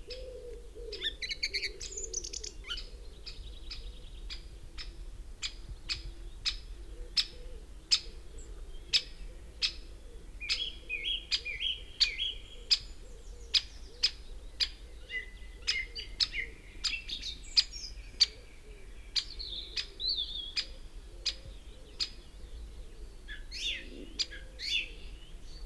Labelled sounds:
Song Thrush (Turdus philomelos)
- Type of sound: song